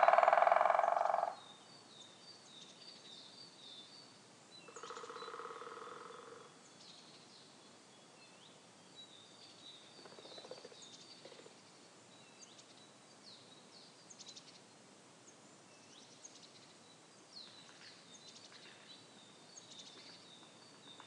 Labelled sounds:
White-backed Woodpecker (Dendrocopos leucotos)
- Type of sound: drumming